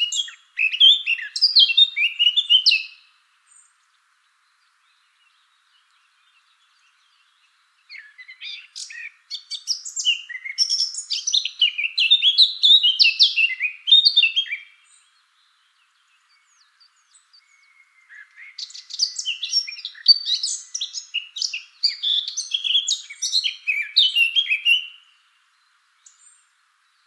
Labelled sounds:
Eurasian Blackcap (Sylvia atricapilla)
- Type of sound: song